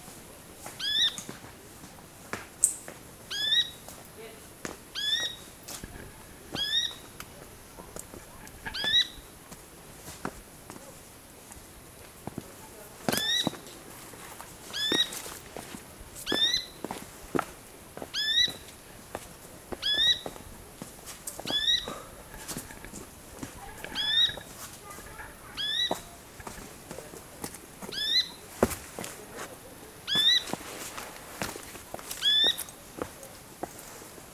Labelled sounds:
Rufous Spinetail (Synallaxis unirufa)
- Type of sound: call